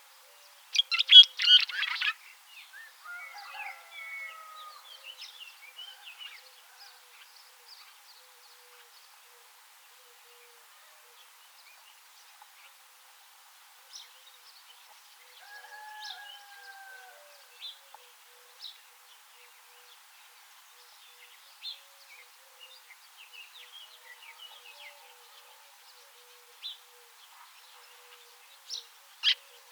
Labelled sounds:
Red-rumped Swallow (Cecropis daurica)
- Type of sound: song
- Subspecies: rufula
- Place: Mexilhoeira Grande, Portimão, Faro, Portugal
- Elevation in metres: 80
- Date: 2019-06-29 07:30
- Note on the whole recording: 6 strophes of song of a bird perched on a wire near the nest with its partner (strophes at 0:00, 0:28, 0:37, 0:56, 1:06 and 1:15), breaks between strophes original length, recorded from about 4 m distance